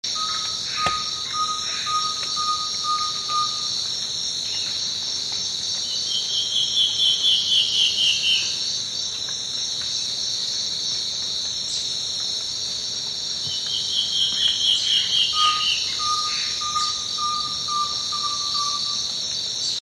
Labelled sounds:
Rusty-belted Tapaculo (Liosceles thoracicus)
- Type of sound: song
- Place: Pastaza: Churunalpi, 5 km N Canelos, Ecuador
- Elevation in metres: 600
- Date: 1996-09-12
- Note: Ref: NK CXXXIXA 433-440